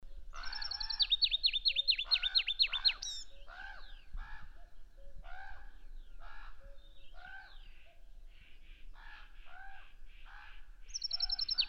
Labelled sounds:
Taiga Flycatcher (Ficedula albicilla)
- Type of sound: song
- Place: near Tsetserleg, Mongolia
- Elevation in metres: 2100
- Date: 2013-06-07 09:01